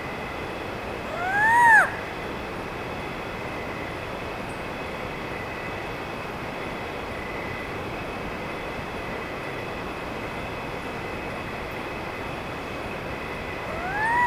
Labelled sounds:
Black-banded Owl (Strix huhula)
- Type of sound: call